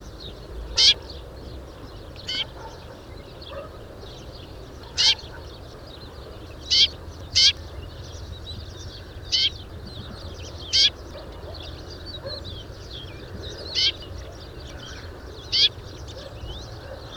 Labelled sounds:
Eurasian Tree Sparrow (Passer montanus)
- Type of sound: call
- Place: Zona Poponaio, Grosseto, Italy
- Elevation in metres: 0
- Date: 2008-05-25 06:00